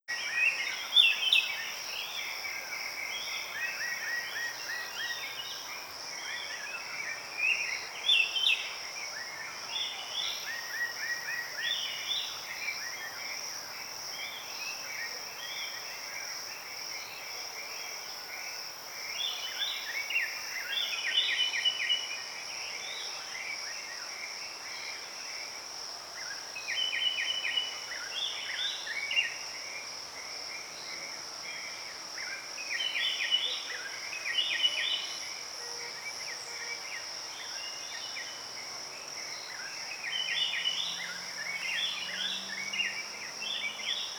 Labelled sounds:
Rüppell's Robin-Chat (Cossypha semirufa)
- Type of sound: song
- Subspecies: intercedens
- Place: Near Kabete Springs, Lower Kabete, Nairobi County, Kenya
- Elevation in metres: 1800
- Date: 2022-01-14 19:07